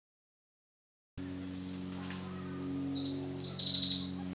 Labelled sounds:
Scaled Spinetail (Cranioleuca muelleri)
- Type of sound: song
- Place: Santa Maria do Tapará (várzea), Santarém, Pará, Brazil
- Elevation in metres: 10
- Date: 2014-11-03 09:30